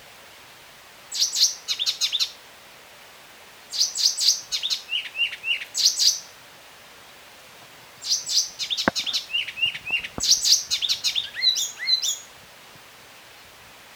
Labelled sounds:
Icterine Warbler (Hippolais icterina)
- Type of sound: song